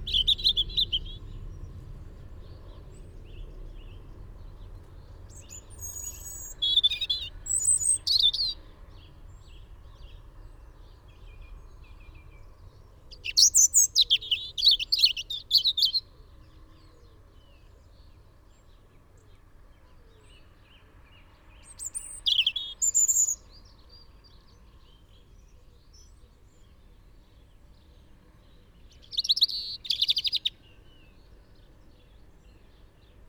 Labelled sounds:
European Robin (Erithacus rubecula)
- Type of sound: song